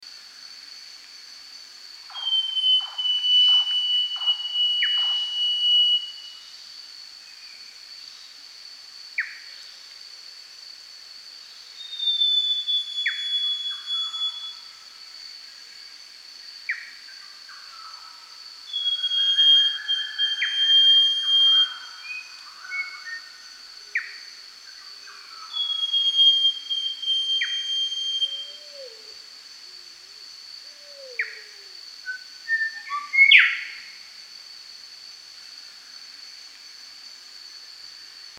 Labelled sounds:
Papuan Scrub Robin (Drymodes beccarii)
- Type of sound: song
- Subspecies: beccarii
- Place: Varirata National Park, Central Province, Papua New Guinea
- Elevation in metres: 850
- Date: 2016-09-08 06:52
- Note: Papuan Scrub Robin